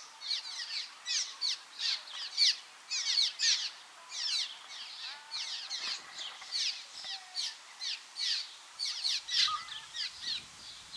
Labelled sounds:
American Cliff Swallow (Petrochelidon pyrrhonota)